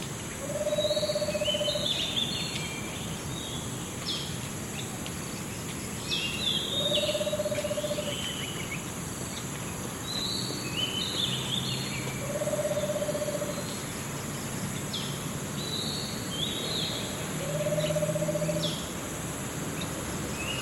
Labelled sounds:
Golden-whiskered Barbet (Psilopogon chrysopogon)
- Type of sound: call
- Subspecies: laeta
- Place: Forest Research Institute Malaysia FRIM, Malaysia
- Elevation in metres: 260
- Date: 2015-07-31 19:00